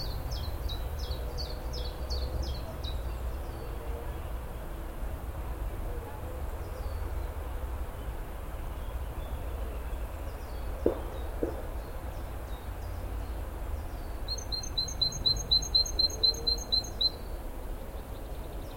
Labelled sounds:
Eurasian Blackcap (Sylvia atricapilla)
- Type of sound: song